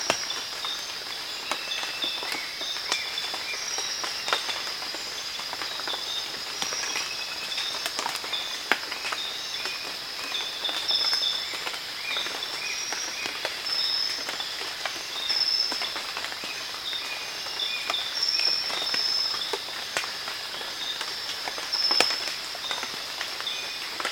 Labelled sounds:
Pearly Antshrike (Megastictus margaritatus)
- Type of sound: song
- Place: PSF19, Colombia
- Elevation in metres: 200
- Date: 2019-08-16 05:44